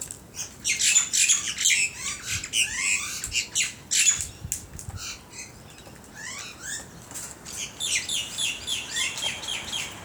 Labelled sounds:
Australian White Ibis (Threskiornis molucca)
- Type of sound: call